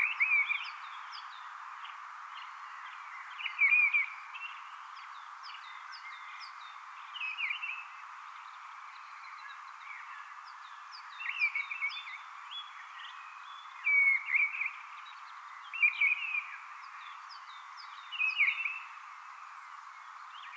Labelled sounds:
Mistle Thrush (Turdus viscivorus)